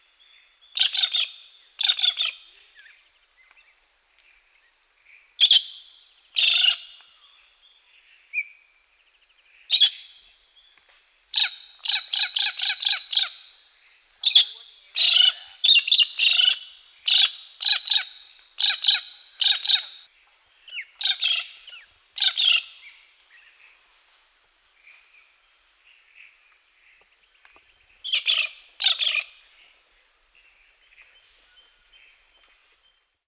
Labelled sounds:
Galah (Eolophus roseicapilla)
- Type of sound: call